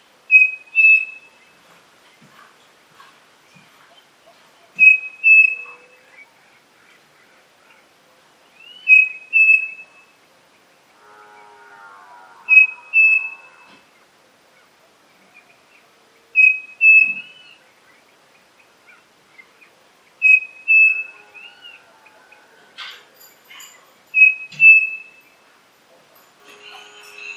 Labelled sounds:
Striped Cuckoo (Tapera naevia)
- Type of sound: song
- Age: adult
- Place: Santa Rita do Novo Destino, Goiás, Chácara Jayrson, Brazil
- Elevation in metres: 500
- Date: 2020-07-10 7:10